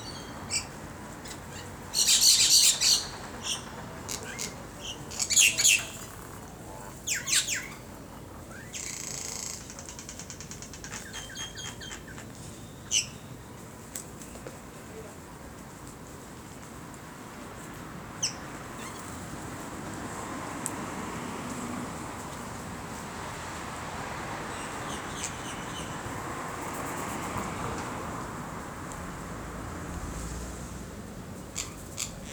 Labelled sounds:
Australian White Ibis (Threskiornis molucca)
- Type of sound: call